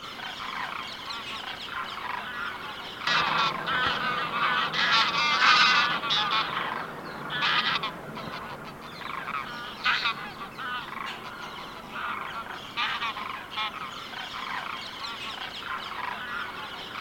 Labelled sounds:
Greylag Goose (Anser anser)
- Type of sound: flight call
- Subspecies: rubrirostris
- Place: Rann Riders, India
- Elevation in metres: 30
- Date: 2012-02-25 07:00
- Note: 7 birds flying over at the resort